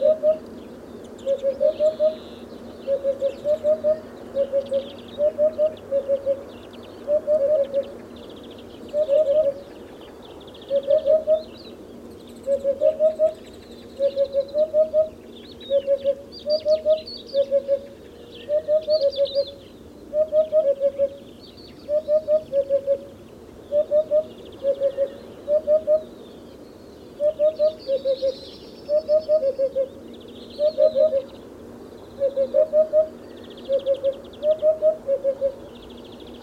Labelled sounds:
Eurasian Hoopoe (Upupa epops)